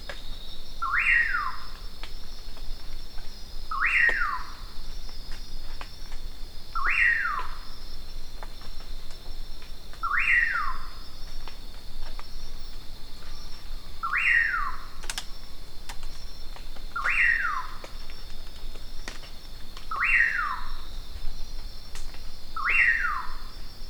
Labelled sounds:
Pauraque (Nyctidromus albicollis)
- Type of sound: song